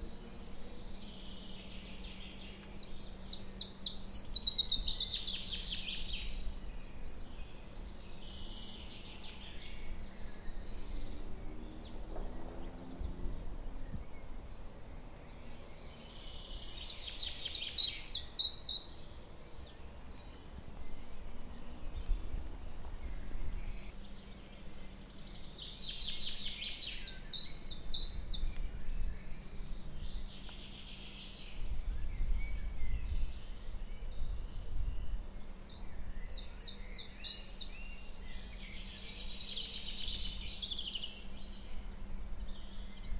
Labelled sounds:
Iberian Chiffchaff (Phylloscopus ibericus)
- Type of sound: song